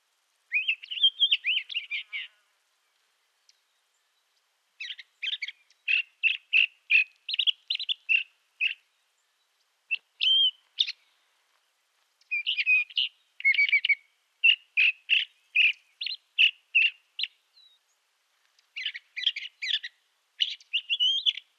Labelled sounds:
Crissal Thrasher (Toxostoma crissale)
- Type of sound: song